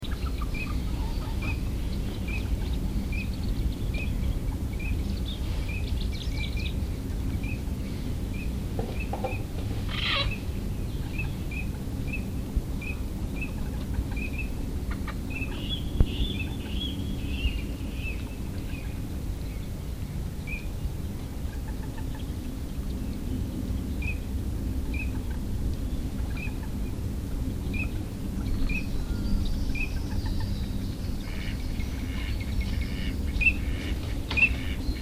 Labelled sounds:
Eurasian Teal (Anas crecca)
- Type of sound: call
- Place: Le Teich, Gironde, Aquitaine, France
- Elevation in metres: 0
- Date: 2014-03-11 10:30
- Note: Marshy vegetation around a large pool in a delta. Several ducks were resting or feeding in a large pool, some of them in pairs and males chasing rivals. Breeding plumage with bright colours